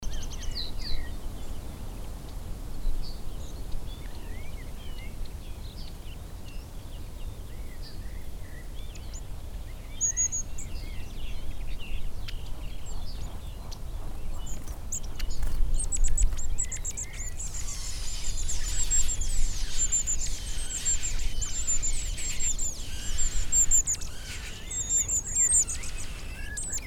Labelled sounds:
Long-tailed Tit (Aegithalos caudatus)
- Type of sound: begging call, call, flight call
- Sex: female, male
- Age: juvenile
- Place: Ryedale District (near Helperthorpe), North Yorkshire, England, United Kingdom
- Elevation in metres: 80
- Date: 2012-05-21 06:05
- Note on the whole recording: Long-tail tit nest soundscape ... parabolic ... adult birds coming to and fro feeding nestlings